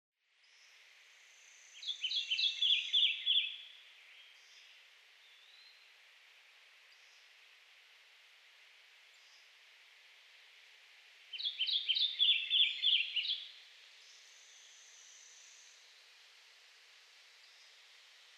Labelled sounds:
Kentucky Warbler (Geothlypis formosa)
- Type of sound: song
- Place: Mammoth Cave National Park, Kentucky, United States
- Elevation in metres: 240
- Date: 2013-05-23 11:08